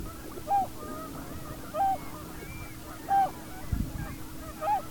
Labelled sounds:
Tundra Swan (Cygnus columbianus)
- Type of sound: Call
- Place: Michigan, Pte. Mouillee SGA, United States
- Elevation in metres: 175
- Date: 2007-03-06